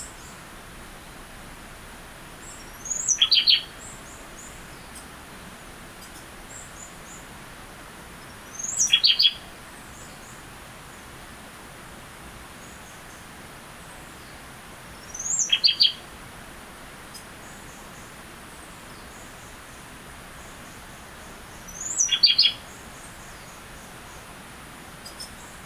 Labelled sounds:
Bay Wren (Cantorchilus nigricapillus)